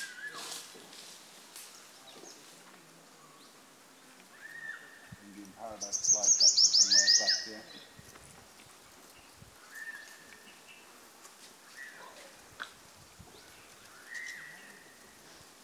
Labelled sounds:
Purple Sunbird (Cinnyris asiaticus)
- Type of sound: song